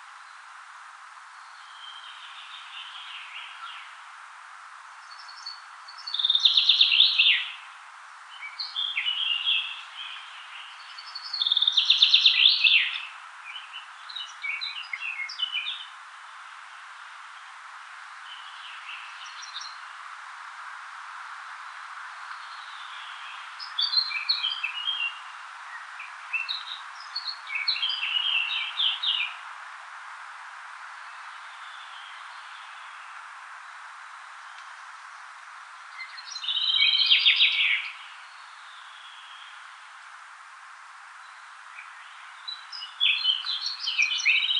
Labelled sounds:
Common Chaffinch (Fringilla coelebs)
- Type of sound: song